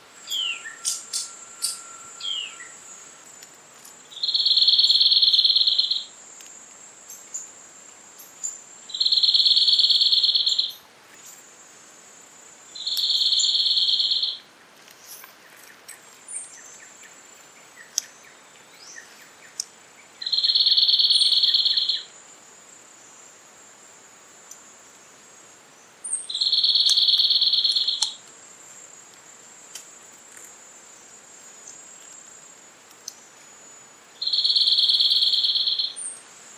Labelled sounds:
Scalloped Antbird (Myrmoderus ruficauda)
- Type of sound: song
- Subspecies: soror
- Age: adult
- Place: Reserva Biológica de Pedra Talhada, Quebrangulo, Alagoas, Brazil
- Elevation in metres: 600
- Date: 2022-01-10 11:43